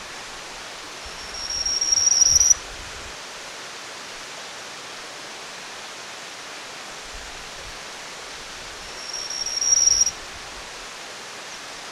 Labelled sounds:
Plumbeous Water Redstart (Phoenicurus fuliginosus)
- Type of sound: song
- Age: adult
- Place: Tang Jia He Nature Reserve, Sichuan, China
- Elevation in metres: 2500
- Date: 2016-05-20 13:00